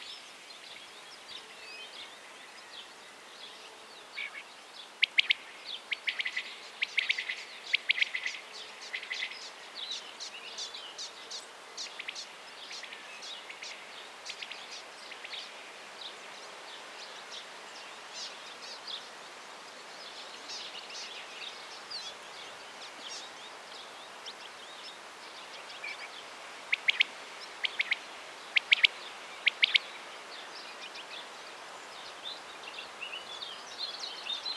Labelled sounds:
Common Quail (Coturnix coturnix)
- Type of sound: song